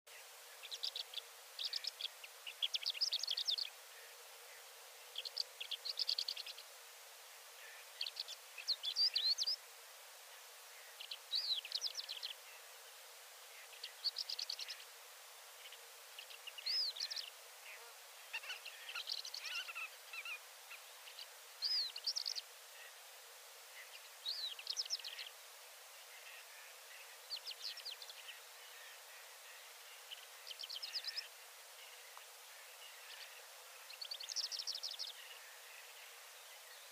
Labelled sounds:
Greater Short-toed Lark (Calandrella brachydactyla)
- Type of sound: call
- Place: brazo del este, sevilla, andalucía, Spain
- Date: 2016-07-05
- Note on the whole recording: Grabado en un valdío con algunos almajos cerca de una marisma arrocera